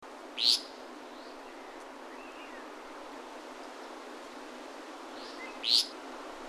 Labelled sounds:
Restless Flycatcher (Myiagra inquieta)
- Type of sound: call
- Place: Stirling Range NP, WA, Australia
- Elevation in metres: 230
- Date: 2009-10-22